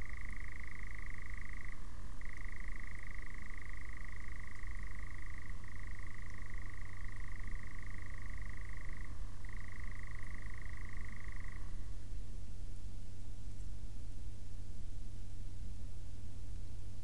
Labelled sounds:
European Nightjar (Caprimulgus europaeus)
- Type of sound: song